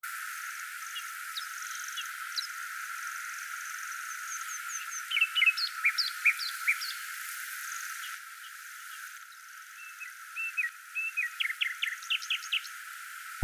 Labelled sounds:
Common Grasshopper Warbler (Locustella naevia)
- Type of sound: song
- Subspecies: straminea
- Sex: male
- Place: Zhabagly, Tulkibas, South Kazakhstan, Kazakhstan
- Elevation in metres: 1900
- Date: 2014-05-14 04:00